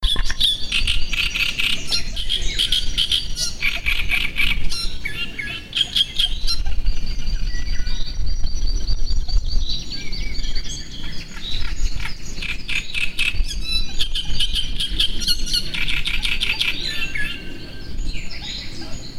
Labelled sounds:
Great Reed Warbler (Acrocephalus arundinaceus)
- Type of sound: song
- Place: Kányavári sziget gyalogos fahíd (near Balatonmagyaród), Zalakarosi, Zala County, Hungary
- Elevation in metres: 100
- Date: 2019-05-02 05:00